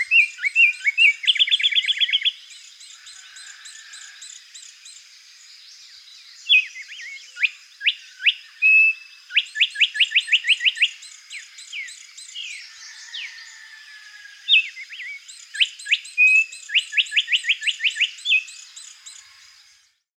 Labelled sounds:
Black-striped Sparrow (Arremonops conirostris)